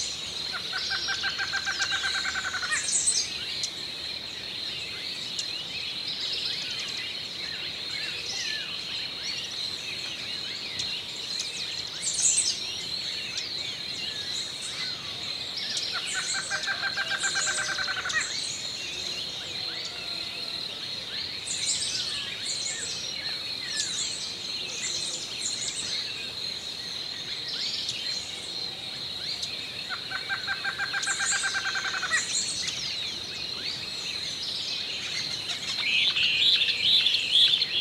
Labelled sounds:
Lined Antshrike (Thamnophilus tenuepunctatus)